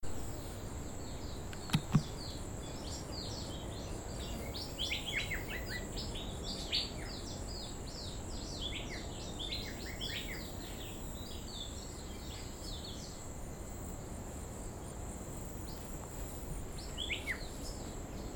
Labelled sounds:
Melanesian Whistler (Pachycephala chlorura)
- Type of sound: song
- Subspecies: chlorura
- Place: Ilvualam gardens, Vanuatu
- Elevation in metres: 55
- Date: 2020-12-19 17:38